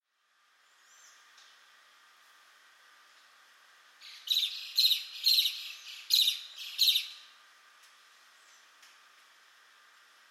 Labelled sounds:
Social Flycatcher (Myiozetetes similis)
- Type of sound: song
- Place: Santuario Bosque de Niebla, Mexico
- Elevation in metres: 1400
- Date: 2017-03-27 15:35